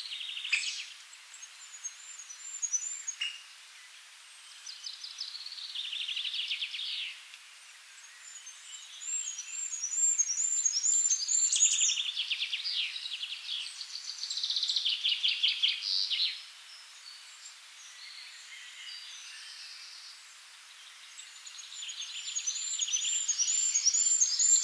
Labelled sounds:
Goldcrest (Regulus regulus)
- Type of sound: song